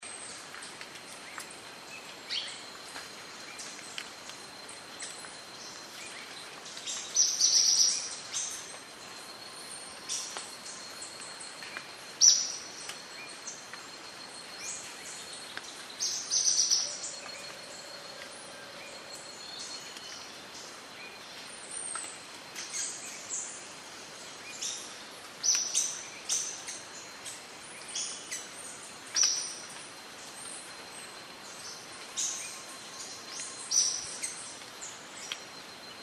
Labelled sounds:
Ornate Flycatcher (Myiotriccus ornatus)
- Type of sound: call
- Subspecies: phoenicurus
- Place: Bosque Protector Colonso, Tena, Napo, Ecuador
- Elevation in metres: 1350
- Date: 2011-12-10 10:00